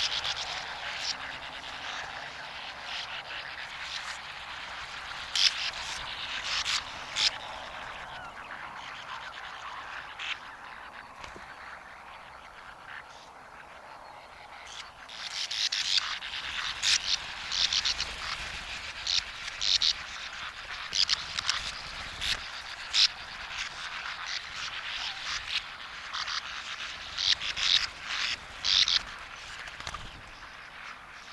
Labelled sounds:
Sand Martin (Riparia riparia)